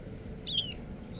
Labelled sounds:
Red-throated Pipit (Anthus cervinus)
- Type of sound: flight call
- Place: Hyères, Var, Provence-Alpes-Côte d'Azur, France
- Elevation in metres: 0
- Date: 2021-04-28 16:30